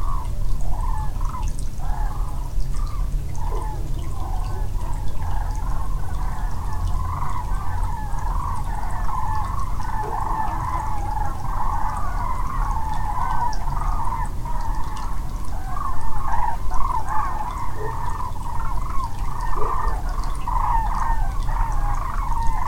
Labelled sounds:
Common Crane (Grus grus)